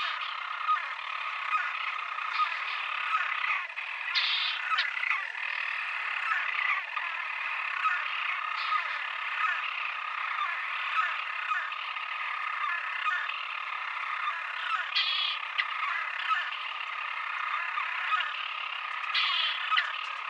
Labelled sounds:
European Storm Petrel (Hydrobates pelagicus)